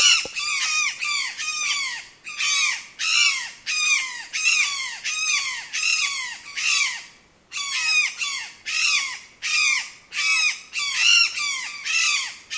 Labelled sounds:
Brown Jay (Psilorhinus morio)
- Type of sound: call
- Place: Camino Vigia Chico, Quintana Roo, Mexico
- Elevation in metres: 10
- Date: 2017-01-18 09:00